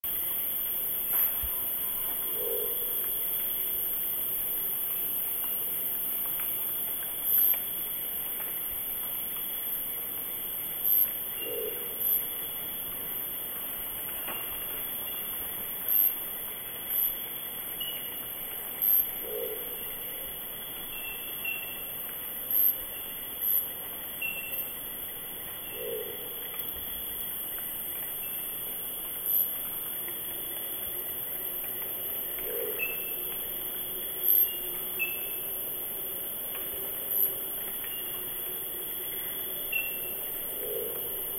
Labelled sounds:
Crested Owl (Lophostrix cristata)
- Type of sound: song
- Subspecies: cristata
- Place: Tapajós National Forest, Brazil
- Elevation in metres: 170
- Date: 2016-11-22 05:15
- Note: Catchment 160, transect 10. Terra firme forest. Filtered